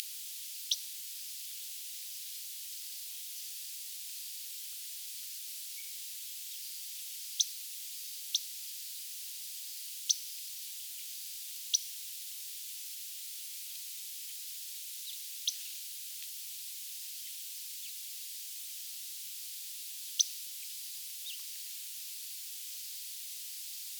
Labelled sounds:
Buff-breasted Flycatcher (Empidonax fulvifrons)
- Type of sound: call
- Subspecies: rubicundus
- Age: adult
- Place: Parque las maravillas, Ciudad de México, Mexico
- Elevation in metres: 3000
- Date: 2020-07-25 07:30